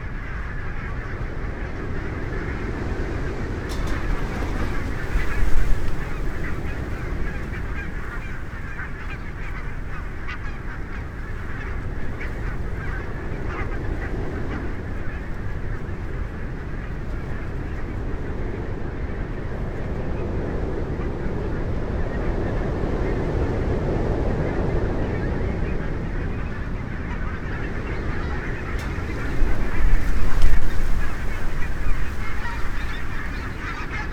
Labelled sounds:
Barnacle Goose (Branta leucopsis)